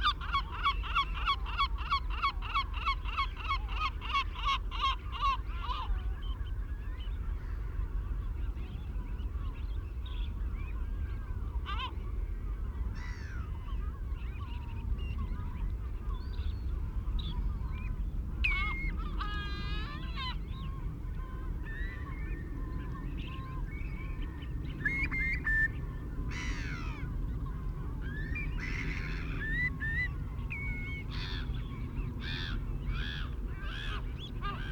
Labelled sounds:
Black-headed Gull (Chroicocephalus ridibundus)
- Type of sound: call